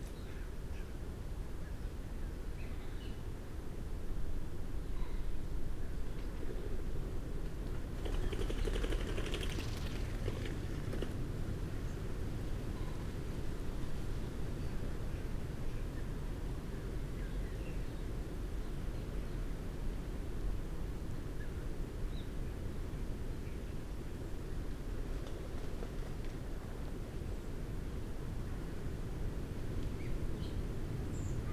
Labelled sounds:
Common Pheasant (Phasianus colchicus)